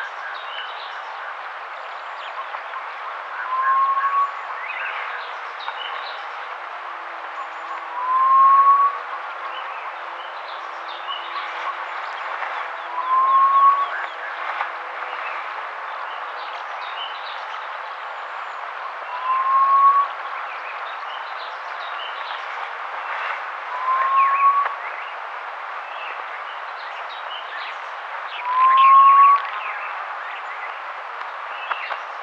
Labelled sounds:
Hill Partridge (Arborophila torqueola)
- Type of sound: song